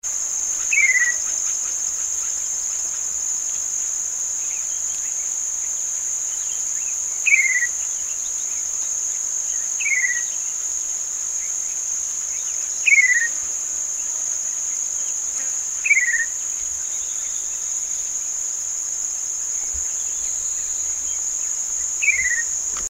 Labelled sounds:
Chestnut-capped Babbler (Timalia pileata)
- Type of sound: song
- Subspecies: bengalensis
- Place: Kaziranga National Park, Assam, India
- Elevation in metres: 90
- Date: 2012-11-25 19:00
- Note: Singing from the top of a grass stalk in a thick field of grass